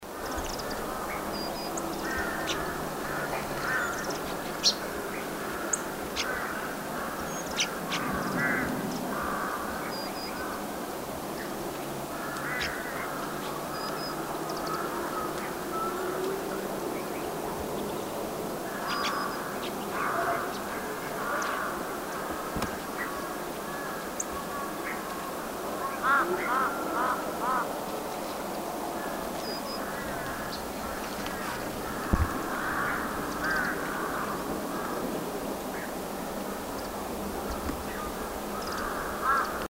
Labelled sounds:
White-browed Fulvetta (Fulvetta vinipectus)
- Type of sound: call
- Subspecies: chumbiensis
- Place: Forest above Jakar Dzong, Bumthang, Bhutan
- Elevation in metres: 2700
- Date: 2012-11-15 11:00